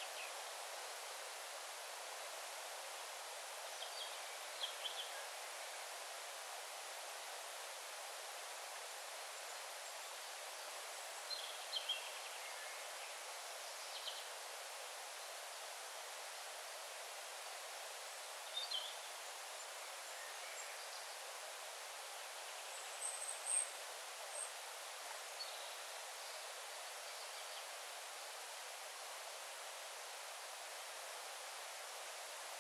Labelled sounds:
Song Thrush (Turdus philomelos)
- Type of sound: song